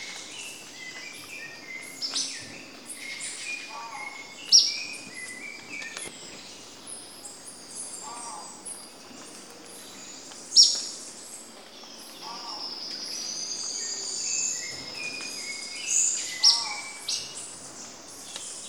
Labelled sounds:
Ornate Flycatcher (Myiotriccus ornatus)